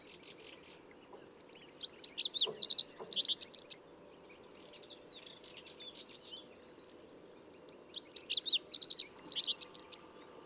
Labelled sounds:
Rock Bunting (Emberiza cia)
- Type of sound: song